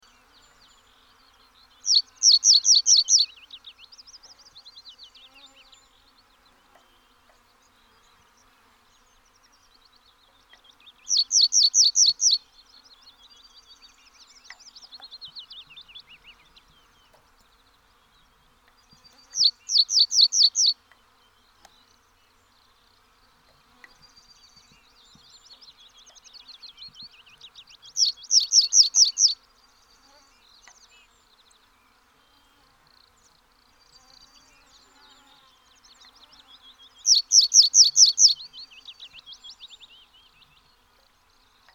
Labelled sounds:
Pallas's Reed Bunting (Emberiza pallasi)
- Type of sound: song
- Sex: male
- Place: Bolshe Betju, Inta area, Russian Federation
- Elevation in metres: 400
- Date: 2006-06-23 05:30
- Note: A male in his territory, a wet, open area close to a small river